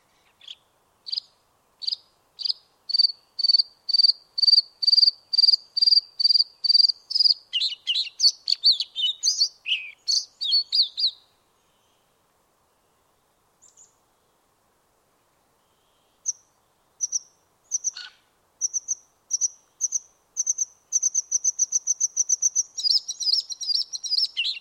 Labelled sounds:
Bluethroat (Luscinia svecica)